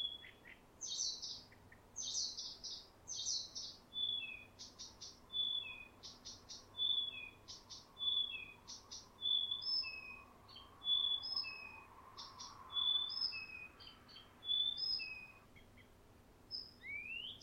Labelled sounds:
Blyth's Reed Warbler (Acrocephalus dumetorum)
- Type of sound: song